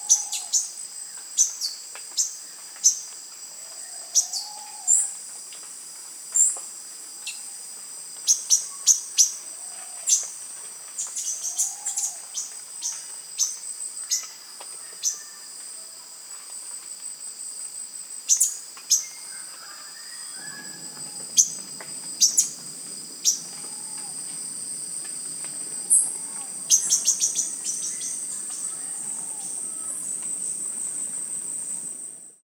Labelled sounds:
Tawny-crested Tanager (Tachyphonus delatrii)